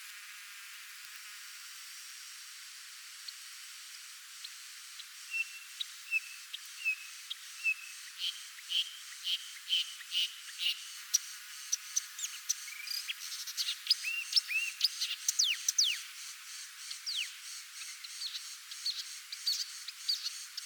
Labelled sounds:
Marsh Warbler (Acrocephalus palustris)
- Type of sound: song